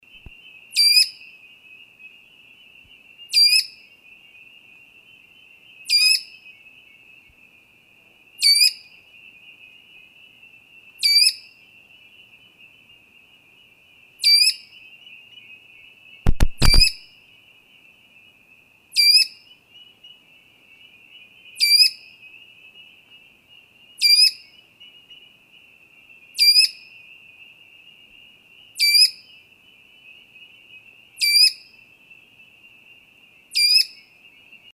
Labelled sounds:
Santa Marta Antpitta (Grallaria bangsi)
- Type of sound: call
- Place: San Lorenzo, Colombia
- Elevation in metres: 2500
- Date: 2009-01-30 9:00